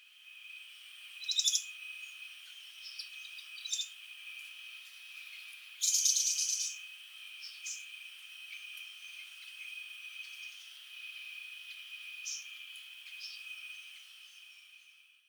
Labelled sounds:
Yunnan Fulvetta (Alcippe fratercula)
- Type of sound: call
- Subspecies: fratercula
- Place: Phou Sam Soum, Xiangkhouang, Laos
- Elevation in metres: 2400
- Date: 2022-04-09 12:15